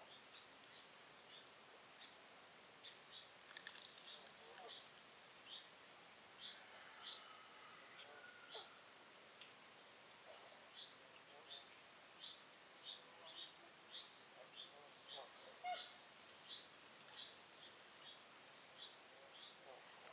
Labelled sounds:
Pigeon Guillemot (Cepphus columba)
- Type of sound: call
- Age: nestling
- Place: Budd Inlet, Thurston County, Washington, United States
- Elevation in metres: -30
- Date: 2023-08-12 08:00
- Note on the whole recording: Chicks calling in burrow after both parents just finished simultaneously delivering Gunnel to the chicks. This is an isolated clip from XC822129 with only the chicks calling, no adults. Habitat: rocky tidal beach, tall bluffs, mixed forest on bluffs. Weather: Sunny, warm (about 16 degrees C), calm water, no wind. Behavior: Two chicks calling from within their burrow after their parents both depart (after feeding both chicks a Gunnel). Light Noise Reduction and High Pass Filter applied to the recording; no shortening between intervals